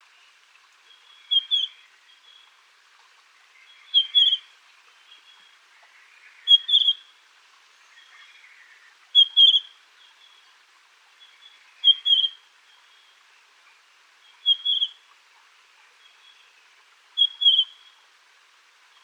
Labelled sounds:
White-spectacled Warbler (Phylloscopus intermedius)
- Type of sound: call
- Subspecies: intermedius
- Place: Wuyi Shan, Jiangxi, China
- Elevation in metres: 1600
- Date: 2002-06-10 10:30
- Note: Cognitus morph in evergreen broadleaf secondary forest. Normalised, 8dB NR, 12dB HP 1500Hz